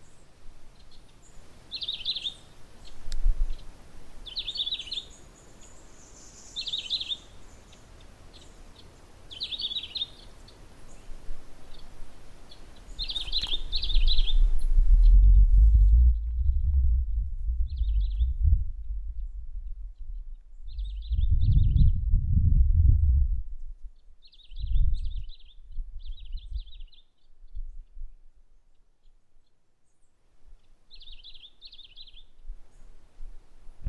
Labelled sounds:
Rufous-naped Greenlet (Pachysylvia semibrunnea)